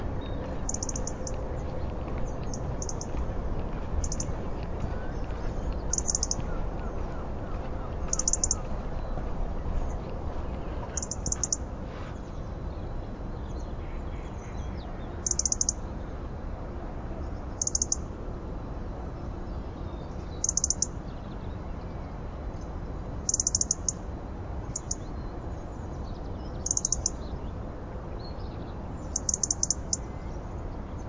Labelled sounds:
European Robin (Erithacus rubecula)
- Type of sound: alarm call
- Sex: male
- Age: adult
- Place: Great Britain, Somerset, England, United Kingdom
- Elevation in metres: 10
- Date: 2021-09-07 07:30